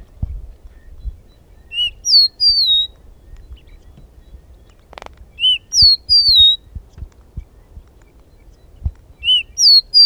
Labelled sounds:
Rufous-naped Lark (Mirafra africana)
- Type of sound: call
- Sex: male
- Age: adult
- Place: Grassland near Schoongezicht, Jagersfontein rd, Bloemfontein, Free State, South Africa
- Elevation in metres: 1300
- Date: 2023-10-15 07:30
- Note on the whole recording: gives audible wing "frrt" sounds when calling. From fence pole next to road